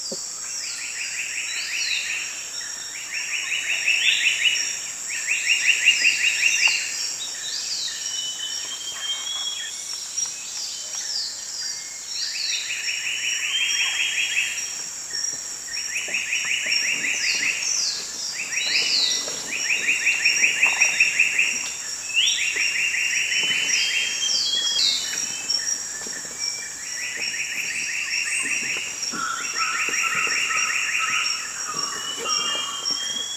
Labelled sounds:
Blyth's Paradise Flycatcher (Terpsiphone affinis)
- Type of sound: song
- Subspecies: borneensis
- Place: Lower Kinabatangan River, Sabah, Borneo, Malaysia
- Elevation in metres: 10
- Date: 2018-02-22 09:00